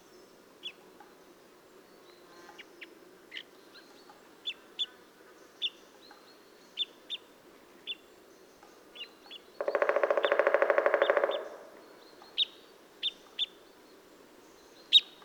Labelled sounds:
Eurasian Three-toed Woodpecker (Picoides tridactylus)
- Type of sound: drumming